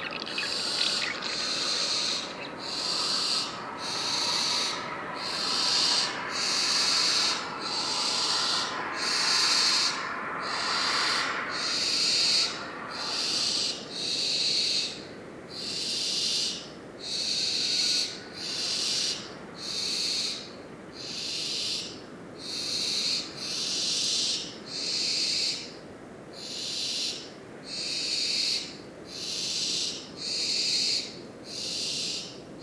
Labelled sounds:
Western Barn Owl (Tyto alba)